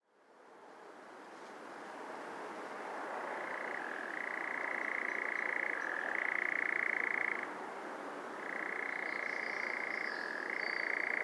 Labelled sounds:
European Nightjar (Caprimulgus europaeus)
- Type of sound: call, song
- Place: Älta, Nacka Municipality, Stockholm County, Sweden
- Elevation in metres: 60
- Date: 2022-06-26 23:30